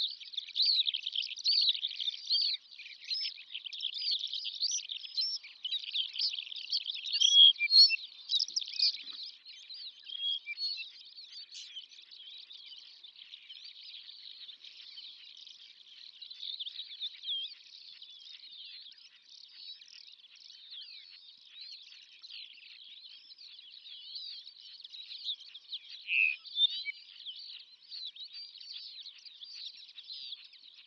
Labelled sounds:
Dupont's Lark (Chersophilus duponti)
- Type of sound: song